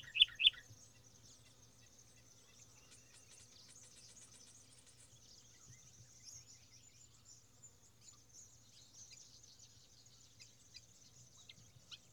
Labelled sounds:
Lesser Swamp Warbler (Acrocephalus gracilirostris)
- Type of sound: song